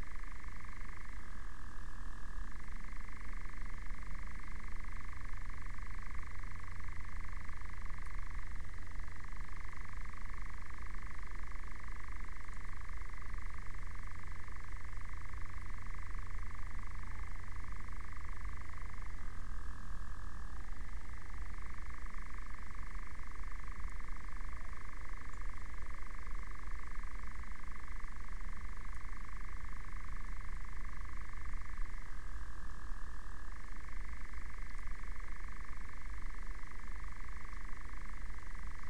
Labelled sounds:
European Nightjar (Caprimulgus europaeus)
- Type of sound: song